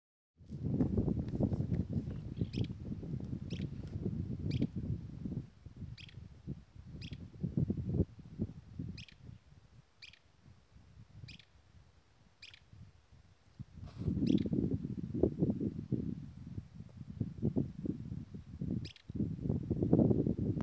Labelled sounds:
Tawny-crowned Pygmy Tyrant (Euscarthmus meloryphus)
- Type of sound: call
- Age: adult
- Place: Santurce, Argentina, San Cristóbal, Santa Fe
- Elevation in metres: 70
- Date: 2019-07-08 13:00